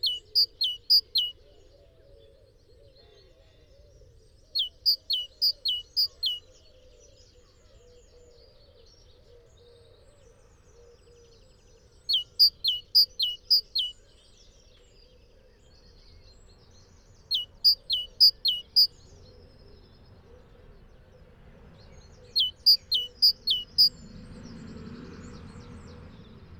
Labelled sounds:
Great Tit (Parus major)
- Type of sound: song